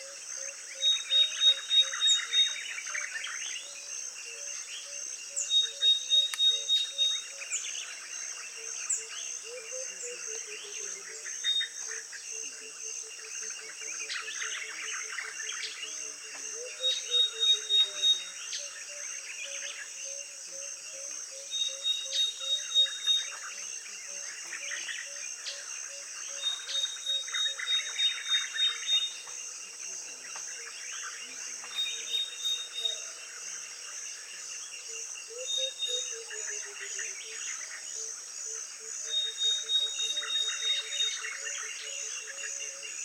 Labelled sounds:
Red-cheeked Wattle-eye (Platysteira blissetti)
- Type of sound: song
- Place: Abrafo Forest, Ghana
- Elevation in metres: 170
- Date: 2023-01-01 07:00